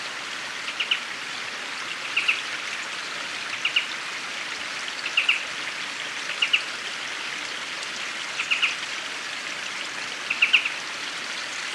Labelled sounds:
Ochre-flanked Tapaculo (Eugralla paradoxa)